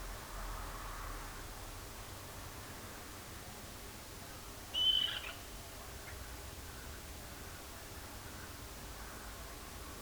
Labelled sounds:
Water Rail (Rallus aquaticus)
- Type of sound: nocturnal flight call
- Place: Minnertsga, Waadhoeke, Friesland, Netherlands
- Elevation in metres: 1
- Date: 2022-07-03 02:00